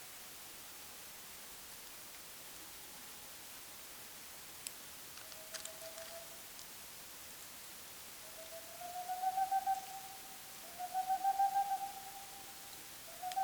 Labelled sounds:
Boreal Owl (Aegolius funereus)
- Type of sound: song